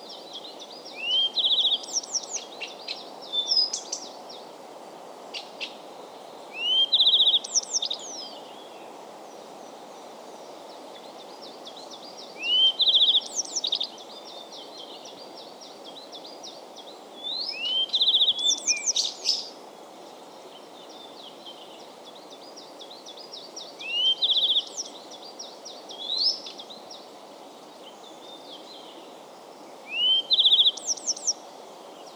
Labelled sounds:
Yellow-browed Bunting (Emberiza chrysophrys)
- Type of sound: song